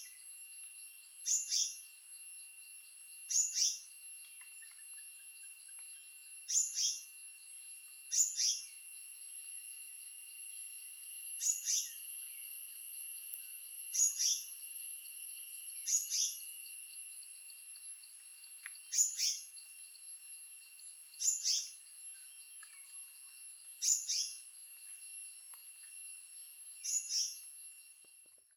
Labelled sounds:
Black-naped Monarch (Hypothymis azurea)
- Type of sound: call